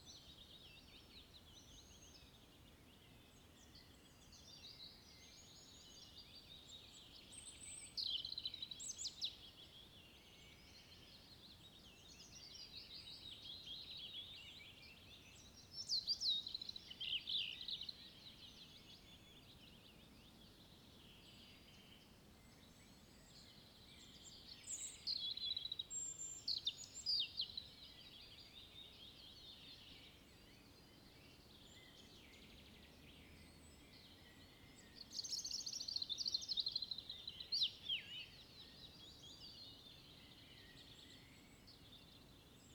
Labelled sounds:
European Robin (Erithacus rubecula)
- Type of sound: song